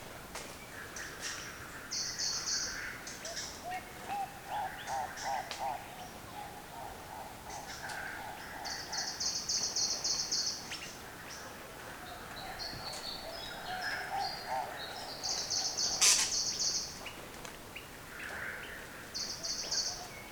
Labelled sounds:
Chapin's Apalis (Apalis chapini)
- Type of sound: song